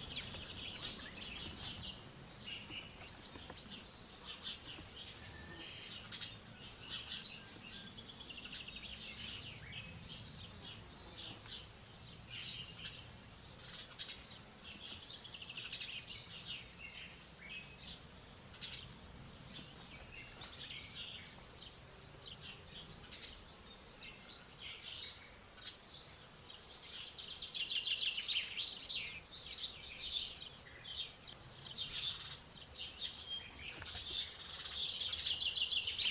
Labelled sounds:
House Sparrow (Passer domesticus)